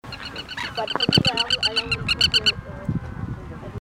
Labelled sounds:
South American Tern (Sterna hirundinacea)
- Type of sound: call
- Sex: male
- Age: adult
- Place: Isla Martillo, Estancia Haberton, Tierra del Fuego, Argentina
- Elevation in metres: 0
- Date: 2020-01-14 10:30